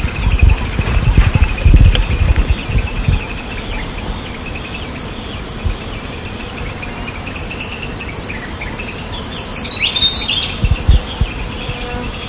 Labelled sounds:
Javan Tesia (Tesia superciliaris)
- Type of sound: song